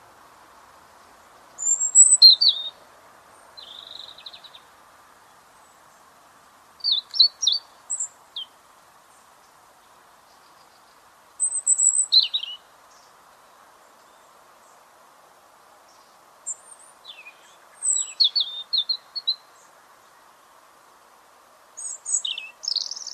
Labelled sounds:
European Robin (Erithacus rubecula)
- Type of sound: song